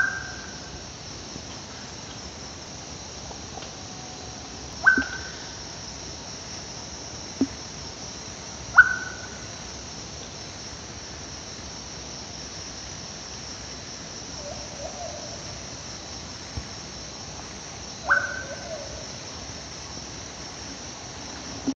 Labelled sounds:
Striated Antthrush (Chamaeza nobilis)
- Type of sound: call